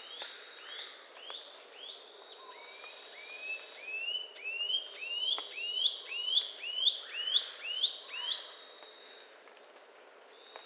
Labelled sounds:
Grey Antwren (Myrmotherula menetriesii)
- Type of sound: song